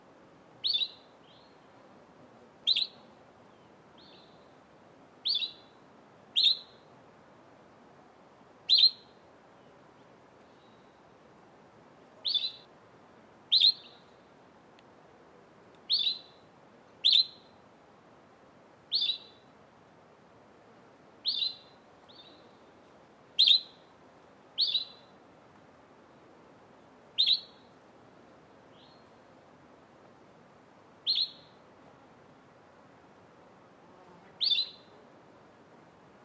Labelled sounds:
Sombre Greenbul (Andropadus importunus)
- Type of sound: call
- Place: Port Alfred, Western District, Eastern Cape, South Africa
- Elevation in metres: 90
- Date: 2017-06-25 10:30
- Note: Bird seen calling and another one heard answering a bit further down the stream in thick bush in winter. Only the single note call heard here